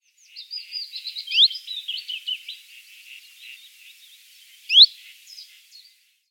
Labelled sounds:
Common Chiffchaff (Phylloscopus collybita)
- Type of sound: call
- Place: Ruesdorfer Moor, Heide, Dithmarschen, Schleswig-Holstein, Germany
- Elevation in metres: 1
- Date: 2011-04-10
- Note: in degenerated bog with shrubs